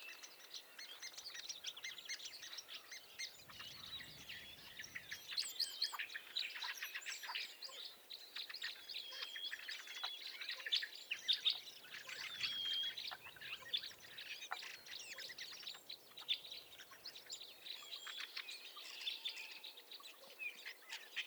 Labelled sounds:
Common Starling (Sturnus vulgaris)
- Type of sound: song